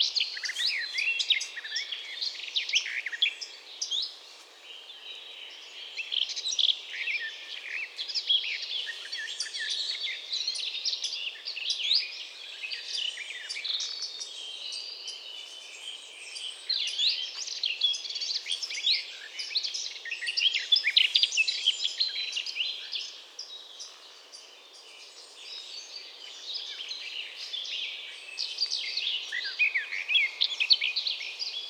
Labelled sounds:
Common Chiffchaff (Phylloscopus collybita)